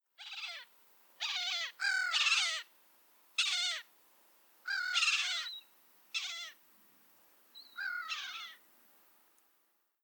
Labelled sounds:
Black-headed Gull (Chroicocephalus ridibundus)
- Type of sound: flight call
- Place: Linnuse, Muhu, Saare maakond, Estonia
- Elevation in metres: 0
- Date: 2020-07-13 08:00